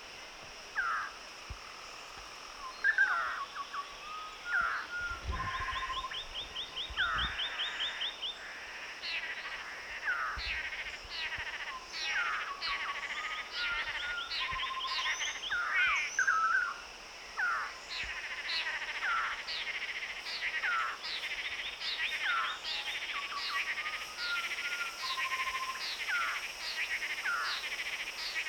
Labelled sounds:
Lance-tailed Manakin (Chiroxiphia lanceolata)
- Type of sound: song